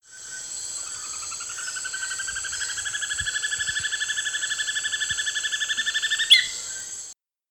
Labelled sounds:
Greyish Mourner (Rhytipterna simplex)
- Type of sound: song
- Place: BDFFP, Amazonas state, Brazil
- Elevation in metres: 110